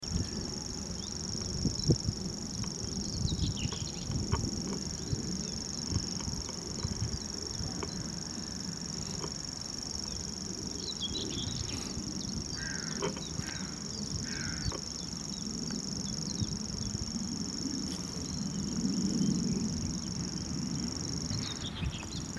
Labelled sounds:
Common Grasshopper Warbler (Locustella naevia)
- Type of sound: song
- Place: Kirschgartshausen, Mannheim, Germany
- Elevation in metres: 90
- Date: 2014-04-16 09:30